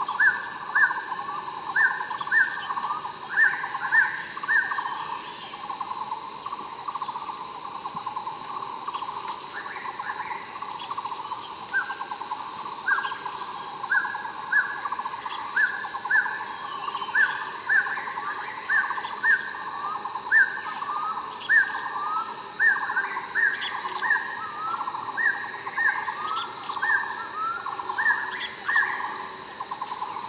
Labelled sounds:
Taiwan Partridge (Arborophila crudigularis)
- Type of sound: song